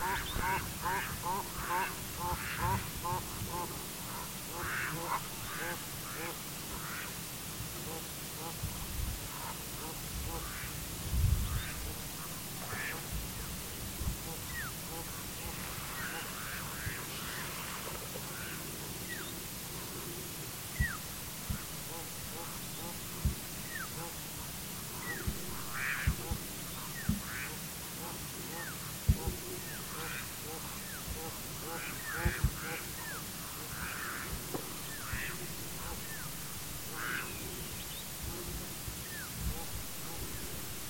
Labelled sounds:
Yellow-billed Duck (Anas undulata)
- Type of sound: call
- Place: Port Alfred, Western District, Eastern Cape, South Africa
- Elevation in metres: 30
- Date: 2016-08-23 10:00
- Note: A number of Yellow-billed Ducks seen and heard calling from shallow pans near a large reedbed in late winter